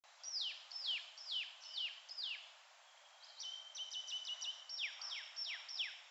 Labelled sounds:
Scrub Blackbird (Dives warczewiczi)
- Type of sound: song
- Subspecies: warczewiczi
- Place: Loja, Ecuador
- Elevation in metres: 480
- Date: 2014-04-22 10:00